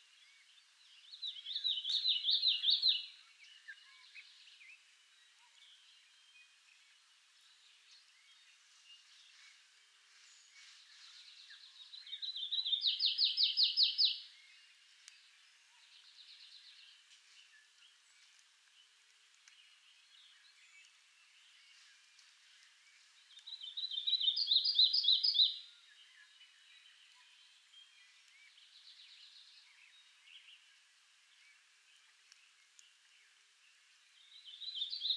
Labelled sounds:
Painted Whitestart (Myioborus pictus)
- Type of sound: song